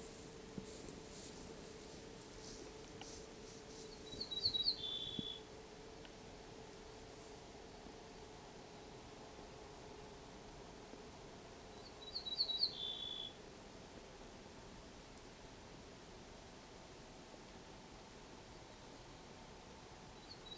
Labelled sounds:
Ortolan Bunting (Emberiza hortulana)
- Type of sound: song